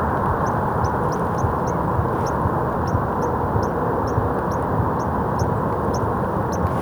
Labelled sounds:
White-crowned Sparrow (Zonotrichia leucophrys)
- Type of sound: alarm call, call
- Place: Griffith Park (near Los Angeles), Los Angeles County, California, United States
- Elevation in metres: 300
- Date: 2022-11-05 08:00